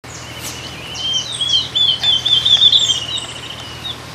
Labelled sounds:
Rufous-tailed Jacamar (Galbula ruficauda)
- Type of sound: song
- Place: Setor Samambaia, mata seca, perto da UFG-Agronomia, Goiânia-Goiás, Brazil
- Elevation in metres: 750
- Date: 2018-12-08 9:53